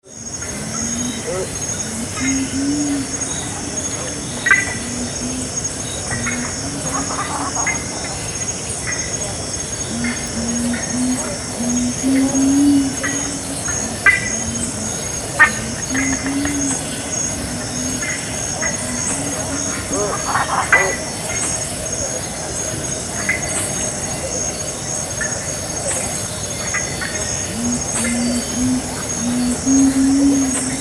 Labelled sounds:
Nocturnal Curassow (Nothocrax urumutum)
- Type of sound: song
- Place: Orellana: Laguna Añangu ('Napo Wildlife Center'), s-bank Río Napo, Ecuador
- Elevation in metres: 230
- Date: 1995-12-12 21:50